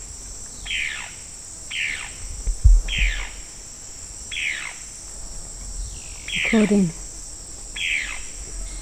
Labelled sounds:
Reddish-winged Bare-eye (Phlegopsis erythroptera)
- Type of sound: call
- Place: Tupana, Brazil
- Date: 2009-04-13
- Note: track T2045